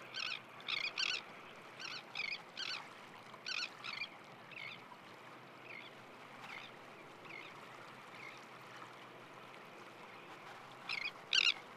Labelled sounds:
Elegant Tern (Thalasseus elegans)